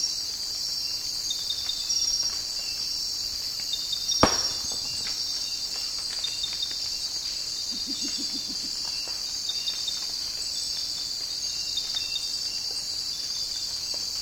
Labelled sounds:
Spectacled Owl (Pulsatrix perspicillata)